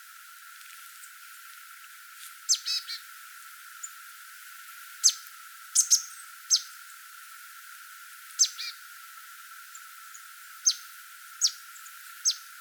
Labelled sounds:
Marsh Tit (Poecile palustris)
- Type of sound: call